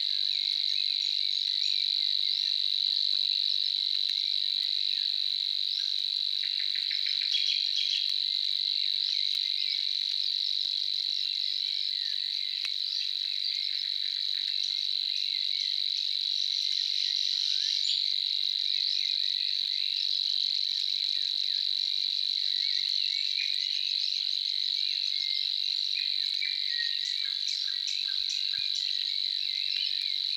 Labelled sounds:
Savi's Warbler (Locustella luscinioides)
- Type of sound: song